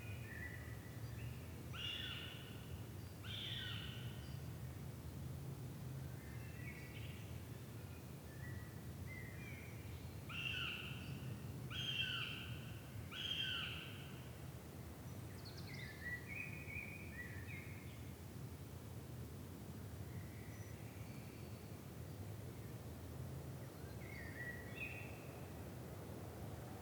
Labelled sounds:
Northern Goshawk (Accipiter gentilis)